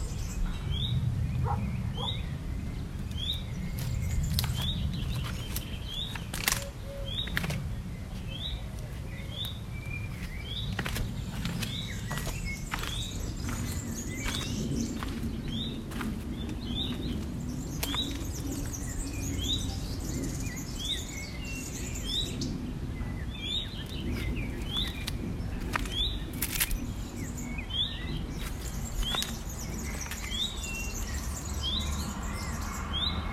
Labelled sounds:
Common Redstart (Phoenicurus phoenicurus)
- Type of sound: call